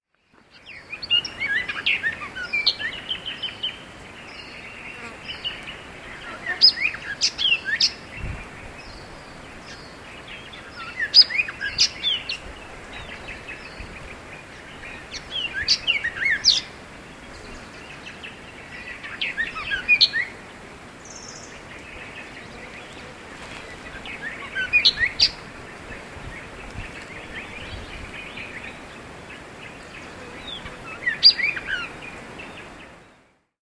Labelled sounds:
Arabian Warbler (Curruca leucomelaena)
- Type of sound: song
- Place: Wadi Hanna, Oman
- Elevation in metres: 50
- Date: 2014-11-07 13:06